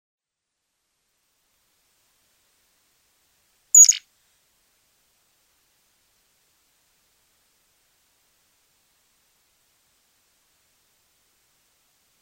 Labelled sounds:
Spectacled Tyrant (Hymenops perspicillatus)
- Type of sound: call
- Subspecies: perspicillatus
- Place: Puente Barral (Arroyo Saladillo), Saladillo, provincia Buenos Aires, Argentina
- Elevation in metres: 40